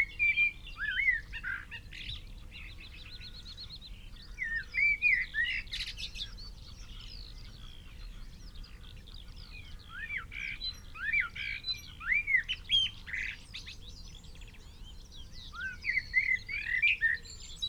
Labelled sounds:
Common Blackbird (Turdus merula)